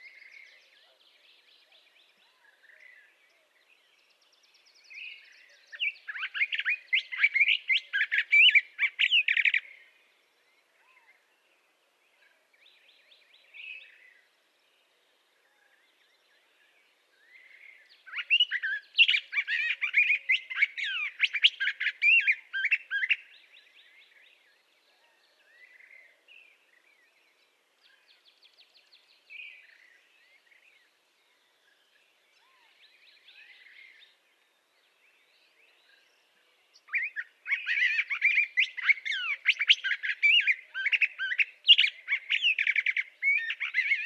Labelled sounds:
Curve-billed Thrasher (Toxostoma curvirostre)
- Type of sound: song